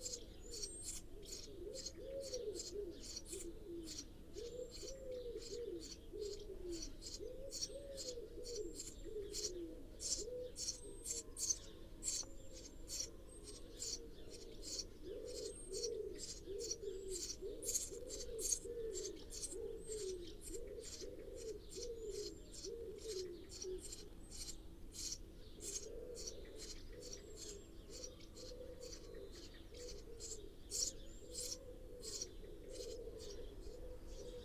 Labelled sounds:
Eurasian Tree Sparrow (Passer montanus)